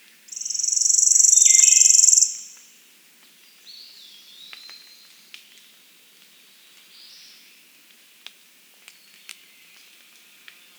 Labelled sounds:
Worm-eating Warbler (Helmitheros vermivorum)
- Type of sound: song